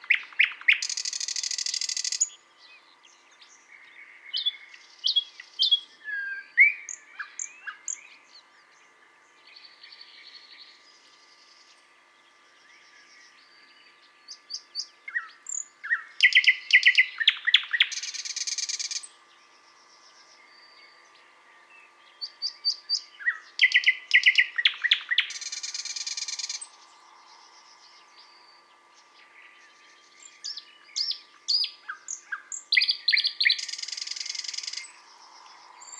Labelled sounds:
Thrush Nightingale (Luscinia luscinia)